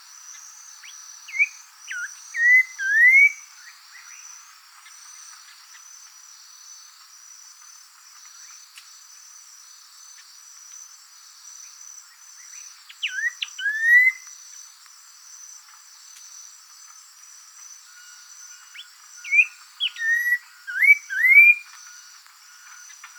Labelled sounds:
Tanzanian Illadopsis (Illadopsis distans)